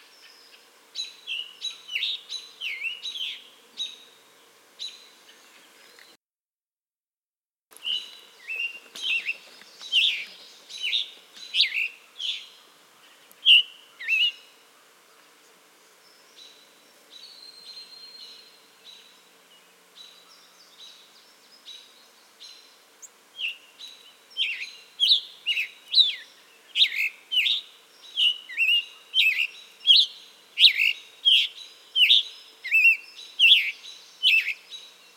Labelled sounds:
Scarlet Tanager (Piranga olivacea)